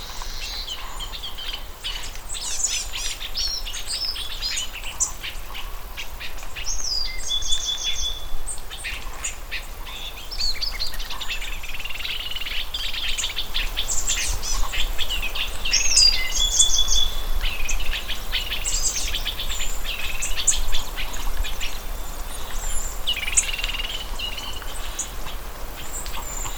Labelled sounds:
Bewick's Wren (Thryomanes bewickii)